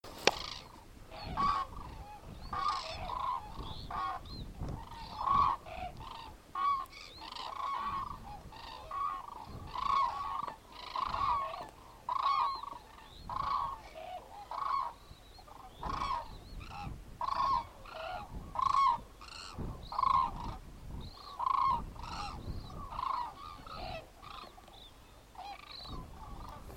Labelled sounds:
Hooded Crane (Grus monacha)
- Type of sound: flight call
- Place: Arasaki Crane Center, Kagoshima Prefecture, Japan
- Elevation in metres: 0
- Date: 2019-02-03 16:00
- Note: Two individuals calling in flight one after the other, plus the raspy note from immature birds on the ground amongst the other cranes